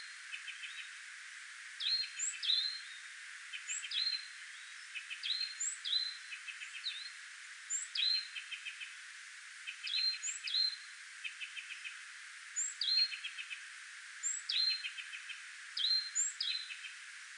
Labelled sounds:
Coal Tit (Periparus ater)
- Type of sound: call